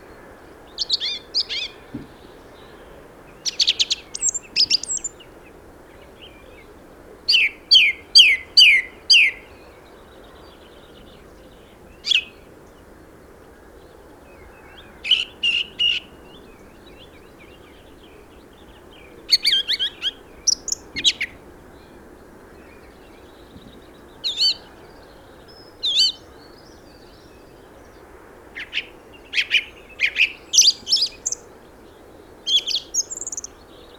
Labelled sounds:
Song Thrush (Turdus philomelos)
- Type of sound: song